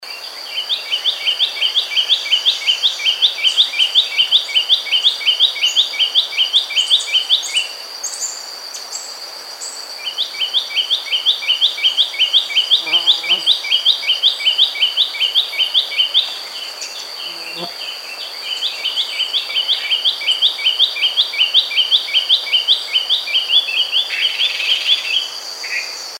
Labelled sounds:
Olivaceous Greenlet (Hylophilus olivaceus)
- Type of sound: song
- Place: Loreto Road, Napo, Ecuador
- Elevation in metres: 1150
- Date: 2001-08-25 09:00